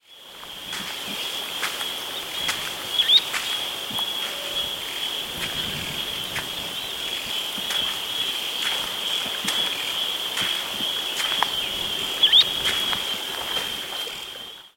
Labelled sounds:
Semipalmated Plover (Charadrius semipalmatus)
- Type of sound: flight call
- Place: Kourou, Guatemala, French Guiana
- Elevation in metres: 10
- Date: 2019-11-07 10:30